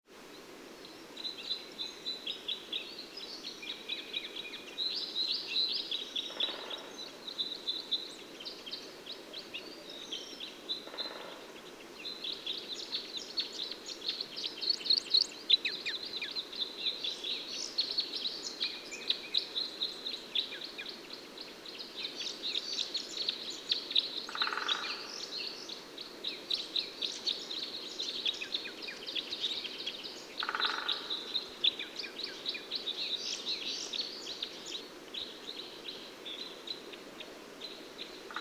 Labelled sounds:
Red Crossbill (Loxia curvirostra)
- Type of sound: song
- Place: Tivedens National Park, Västergötland, Sweden
- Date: 2010-04-03 06:32